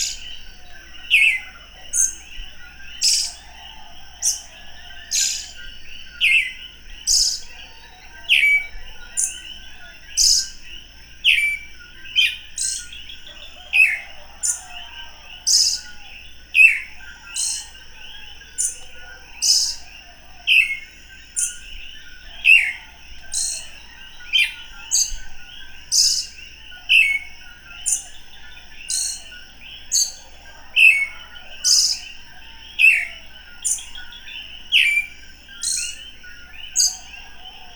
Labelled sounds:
Red-legged Thrush (Turdus plumbeus)
- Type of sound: song